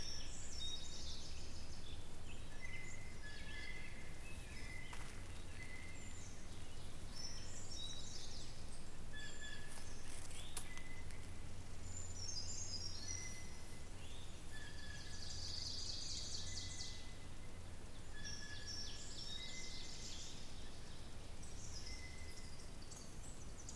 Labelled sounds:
Blue Jay (Cyanocitta cristata)
- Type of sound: call
- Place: Massachusetts (near Barre), Worcester County, Massachusetts, United States
- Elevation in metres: 260
- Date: 2017-05-28 07:00
- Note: Interesting calling from 2 Blue Jays flying around a pond calling back to one another. Almost sounded like flute music